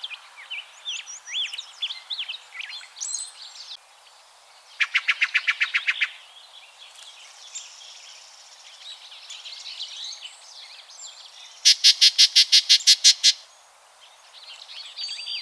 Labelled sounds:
Yellow-breasted Chat (Icteria virens)
- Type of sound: song